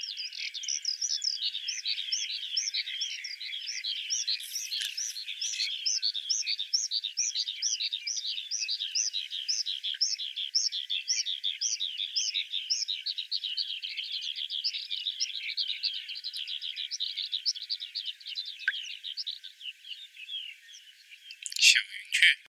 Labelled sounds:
Oriental Skylark (Alauda gulgula)
- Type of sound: song